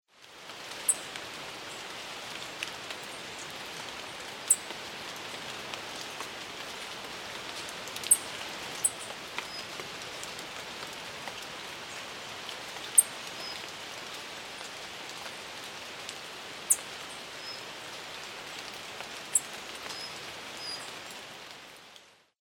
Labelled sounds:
Buff-tailed Coronet (Boissonneaua flavescens)
- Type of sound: call
- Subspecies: flavescens
- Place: Napo: Guango Lodge', Ecuador
- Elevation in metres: 2700
- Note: Moore et al. 2013: Bird Sounds of Ecuador DVD Preening bird